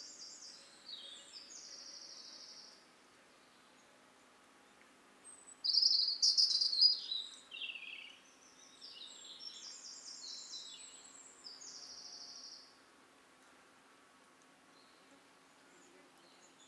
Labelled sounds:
European Robin (Erithacus rubecula)
- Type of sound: song